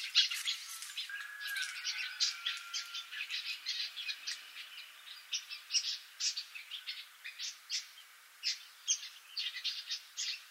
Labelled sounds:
Eurasian Reed Warbler (Acrocephalus scirpaceus)
- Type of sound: Subsong